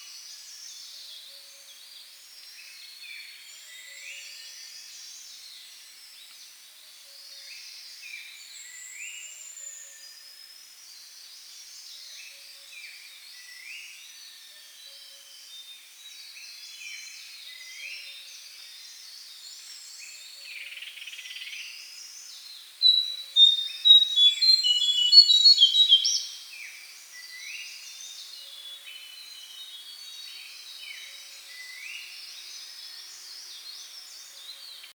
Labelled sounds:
Lesser Shortwing (Brachypteryx leucophris)
- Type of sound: song